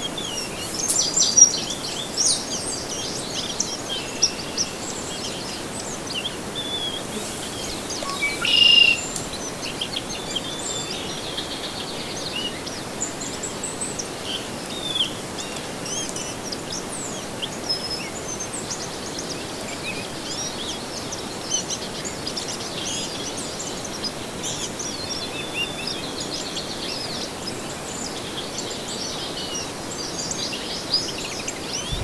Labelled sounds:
Blue-grey Gnatcatcher (Polioptila caerulea)
- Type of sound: song